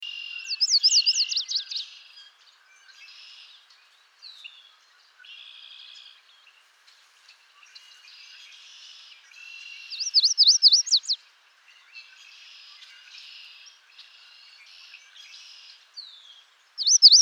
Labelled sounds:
American Yellow Warbler (Setophaga aestiva)
- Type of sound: song
- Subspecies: aestiva
- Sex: male
- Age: adult
- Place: Tawas Point State Park (near East Tawas), Iosco County, Michigan, United States
- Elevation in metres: 180
- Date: 2023-05-17 17:18
- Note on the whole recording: singing from low in willows